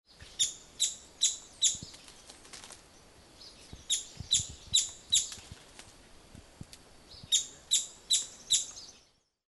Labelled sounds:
Streak-capped Treehunter (Thripadectes virgaticeps)
- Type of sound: song
- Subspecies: virgaticeps
- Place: Mindo, Pichincha, Ecuador
- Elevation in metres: 1700
- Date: 2008-03-06 06:30